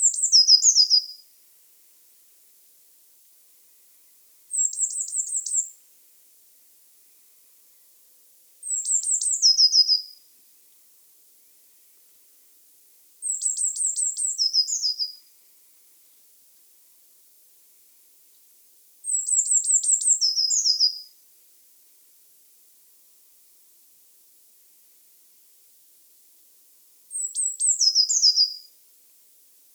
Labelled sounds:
Eurasian Blue Tit (Cyanistes caeruleus)
- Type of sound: song